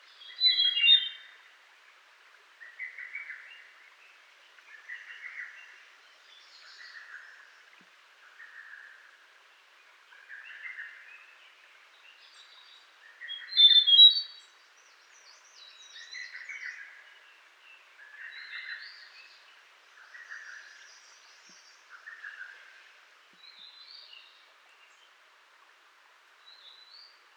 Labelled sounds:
White-tailed Robin (Myiomela leucura)
- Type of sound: song
- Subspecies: leucura
- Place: Zhangjiajie, Hunan, China
- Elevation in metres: 1615
- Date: 2010-06-04 11:30
- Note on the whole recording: Evergreen broadleaf forest with shrub understorey. Normalised, 12dB HP filter at 1kHz